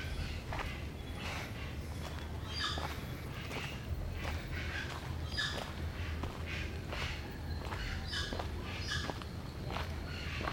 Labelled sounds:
Plain Chachalaca (Ortalis vetula)